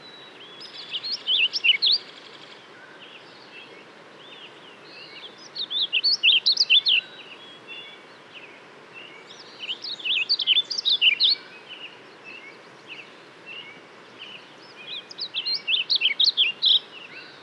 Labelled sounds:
Warbling Vireo (Vireo gilvus)
- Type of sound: song